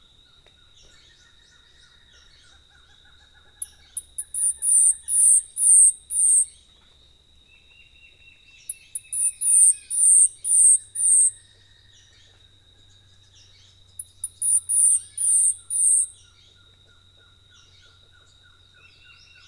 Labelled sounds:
Pectoral Sparrow (Arremon taciturnus)
- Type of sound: song